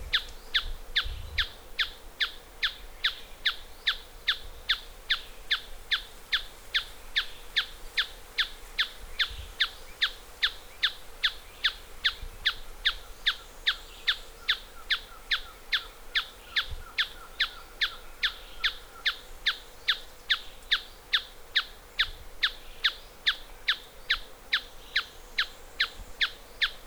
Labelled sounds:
Planalto Tapaculo (Scytalopus pachecoi)
- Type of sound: song